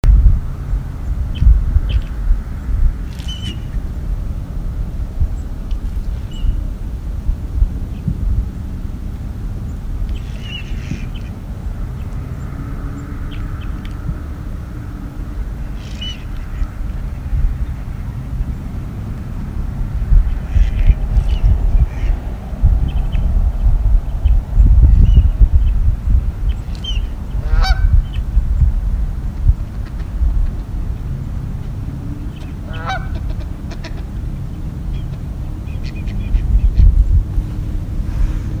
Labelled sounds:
Mallard (Anas platyrhynchos)
- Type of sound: call
- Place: Lake Massapoag, Sharon, Norfolk County, Massachusetts, United States
- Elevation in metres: 70
- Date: 2018-12-09 16:30